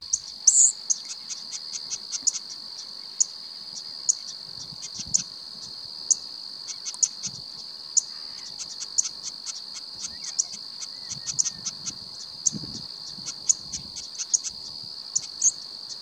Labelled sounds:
Grass Wren (Cistothorus platensis)
- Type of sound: song
- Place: Tres Arroyos, Buenos Aires, Argentina
- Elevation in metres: 110
- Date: 2018-03-06 18:00